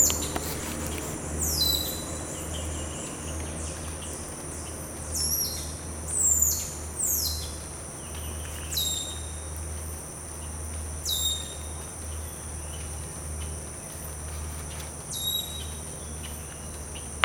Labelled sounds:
Coleto (Sarcops calvus)
- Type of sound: call
- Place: Road Near Silago Leyte, Philippines
- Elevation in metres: 50
- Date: 2018-05-30 07:00
- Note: Bird not seen clearly but believed to be this species